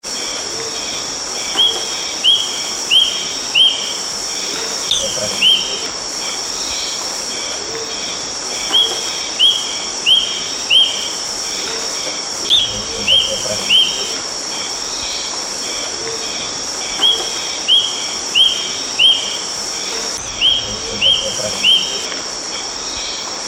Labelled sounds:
Lilac Kingfisher (Cittura cyanotis)
- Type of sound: call, song
- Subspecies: cyanotis
- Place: Dumoga Bone National Park, Sulawesi, Indonesia
- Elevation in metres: 1300
- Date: 1989-07-20 09:30
- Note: 4 rapid accelerating notes then 2-3 shorter follows